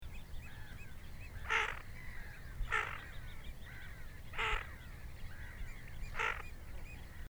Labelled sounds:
Tufted Duck (Aythya fuligula)
- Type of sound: call
- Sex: female
- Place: Frampton Marsh, Lincolnshire, United Kingdom
- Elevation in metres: 10
- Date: 2021-07-21 05:30
- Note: Calls from female on pool behind sea wall